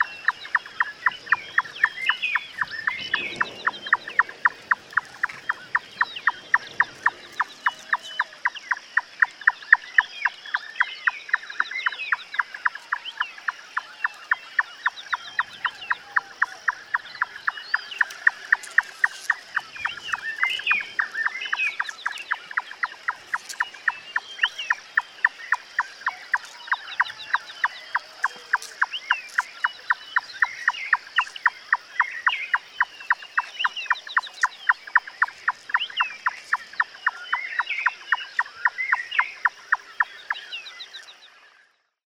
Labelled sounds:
Swamp Nightjar (Caprimulgus natalensis)
- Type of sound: song